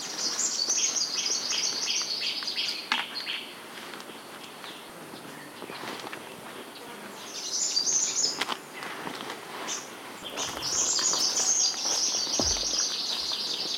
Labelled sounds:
Northern Double-collared Sunbird (Cinnyris reichenowi)
- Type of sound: song